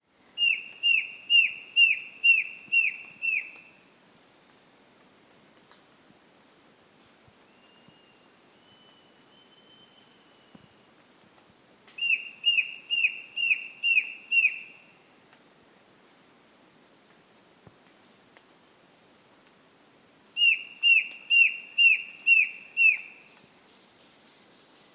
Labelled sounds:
Black-headed Antbird (Percnostola rufifrons)
- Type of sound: song
- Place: Porto Alegre camp -- Biological Dynamics of Forest Fragments Project, Brazil
- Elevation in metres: 130
- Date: 2018-07-04 09:00